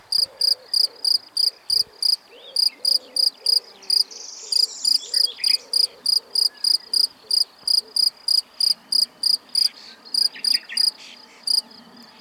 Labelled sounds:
Field Cricket (Gryllus campestris)
- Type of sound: courtship song
- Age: adult
- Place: Garlitz, Weg zum Beobachtungsturm Buckow, Germany
- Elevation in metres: 30
- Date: 2023-05-24 11:39